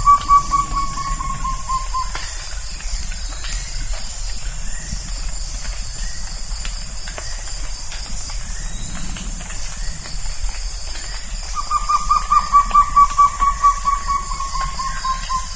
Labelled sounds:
Diard's Trogon (Harpactes diardii)
- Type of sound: song